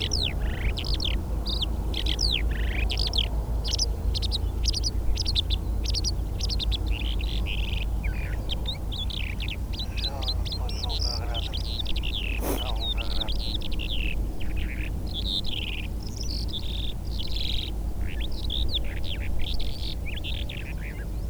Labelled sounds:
Calandra Lark (Melanocorypha calandra)
- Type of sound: song